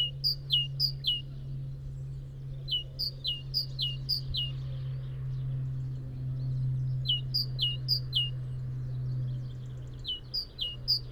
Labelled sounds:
Great Tit (Parus major)
- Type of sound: call